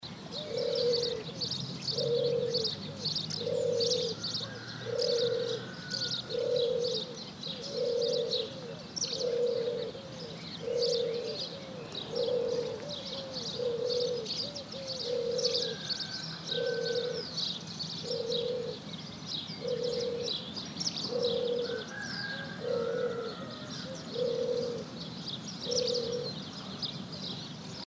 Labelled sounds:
European Turtle Dove (Streptopelia turtur)
- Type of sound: song
- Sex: male
- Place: Krzęcin, Zachodniopomorskie, Poland
- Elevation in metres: 70
- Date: 2022-06-25 06:30